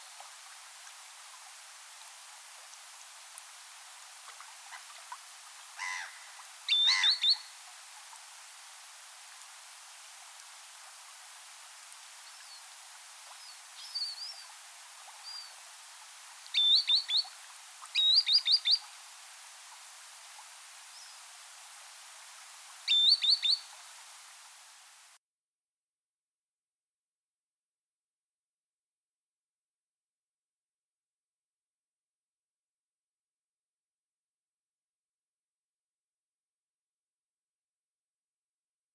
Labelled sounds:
Green Sandpiper (Tringa ochropus)
- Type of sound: call